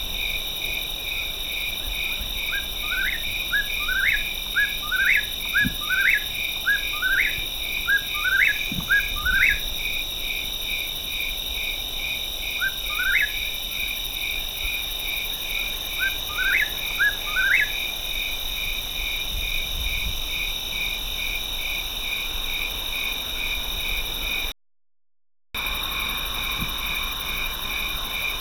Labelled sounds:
Eastern Whip-poor-will (Antrostomus vociferus)
- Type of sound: song
- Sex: male
- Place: Parker River National Wildlife Refuge, Massachusetts, United States
- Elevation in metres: 0
- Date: 2021-08-21 21:00
- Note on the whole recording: Beautiful and close by, so that the cluck at the beginning of the song is quite audible. The split in the recording is to edit out the loud and nearby passage of a car. Recorded along a wooded road near the entrance to the refuge